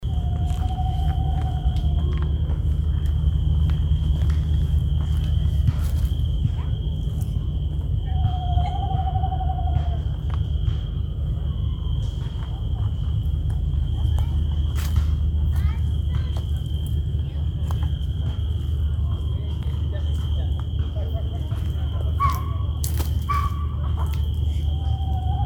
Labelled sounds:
Tawny Owl (Strix aluco)
- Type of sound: call, song
- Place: İstanbul, Üsküdar, İstanbul, Turkey
- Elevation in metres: 40
- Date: 2020-09-27 22:30
- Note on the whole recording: This sound had been recorded in a large city park in Istanbul, Turkey as unknown. After discussions in "Mysteries" section, it had been clarified as Strix aluco in xylophone sound